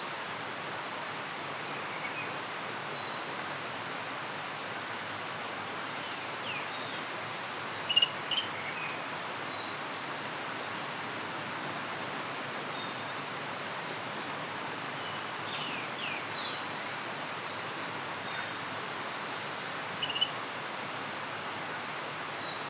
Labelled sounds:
Drab-breasted Bamboo Tyrant (Hemitriccus diops)
- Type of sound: song